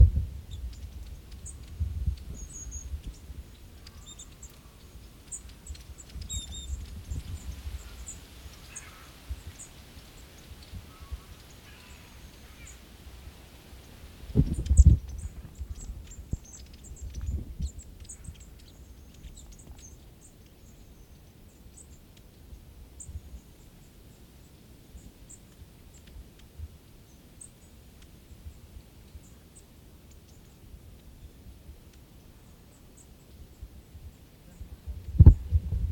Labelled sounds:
Long-tailed Tit (Aegithalos caudatus)
- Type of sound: call
- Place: island Schiermonnikoog, Netherlands
- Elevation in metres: 0
- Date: 2022-10-12 18:00